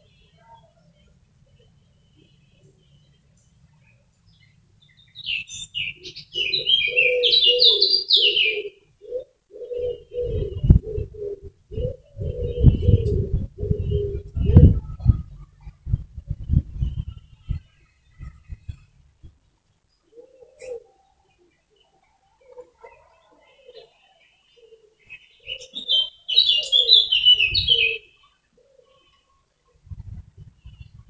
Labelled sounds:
Eurasian Blackcap (Sylvia atricapilla)
- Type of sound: song